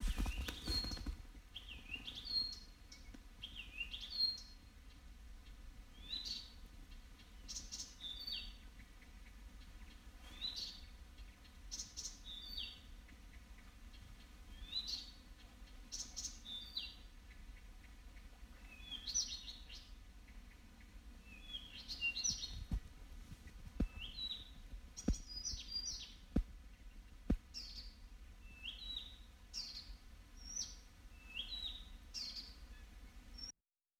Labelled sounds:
Blyth's Reed Warbler (Acrocephalus dumetorum)
- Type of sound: song
- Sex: male
- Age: adult
- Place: Drättinge, Jönköping Municipality, Jönköpings län, Sweden
- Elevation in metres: 150
- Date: 2023-06-07 00:00
- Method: in the hand